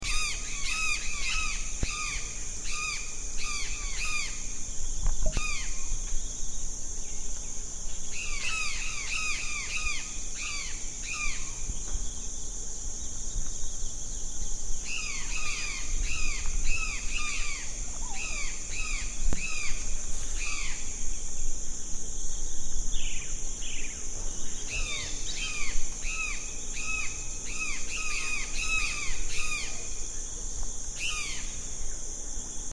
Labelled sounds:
Brown Jay (Psilorhinus morio)
- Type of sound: call
- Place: Two Tanks Road, Bocas del Toro Province, Panama
- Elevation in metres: 100
- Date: 2010-10-28 7:15
- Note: A distant flock, possibly mobbing